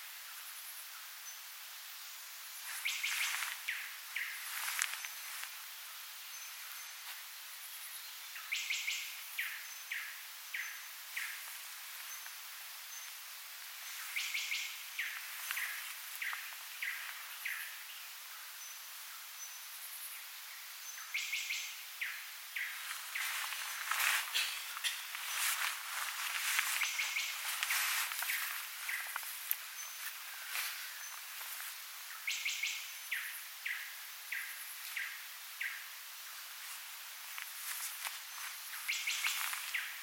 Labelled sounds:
Regent Whistler (Pachycephala schlegelii)
- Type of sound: song